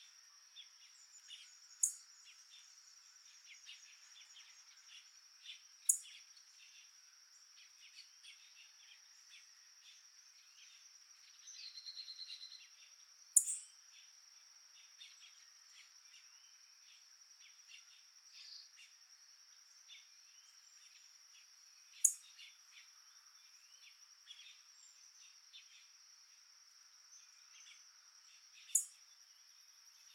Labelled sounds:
Orange-billed Sparrow (Arremon aurantiirostris)
- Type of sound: call
- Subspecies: occidentalis
- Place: Pichincha: Mindo 1275 m, Ecuador
- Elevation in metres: 1300
- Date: 2023-08-16 17:00